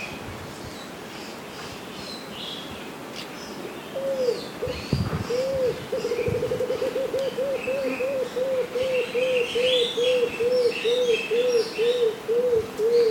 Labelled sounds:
Mariana Fruit Dove (Ptilinopus roseicapilla)
- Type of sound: song
- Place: Rota Island, United States
- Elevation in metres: 150
- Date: 2017-08-23 10:00
- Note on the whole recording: High in canopy, native limestone forest, with large boulders around. Another individual heard further away before and after recording. Additional calls at 2:36 and 4:46. Micronesian starlings in background. Rufous Fantail at 1:40